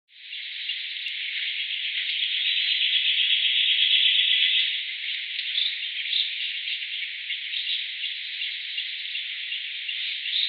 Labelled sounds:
Evergreen Forest Warbler (Bradypterus lopezi)
- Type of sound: song
- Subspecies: mariae
- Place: Mau Forest, Kenya
- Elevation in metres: 2200
- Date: 2011-01-21 16:30